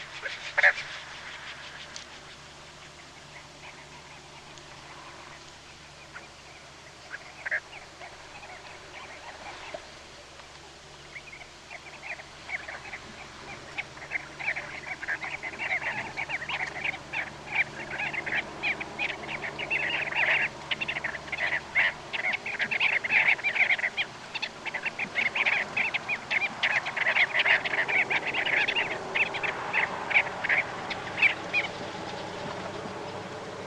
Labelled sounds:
Chestnut-bellied Sandgrouse (Pterocles exustus)
- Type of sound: flight call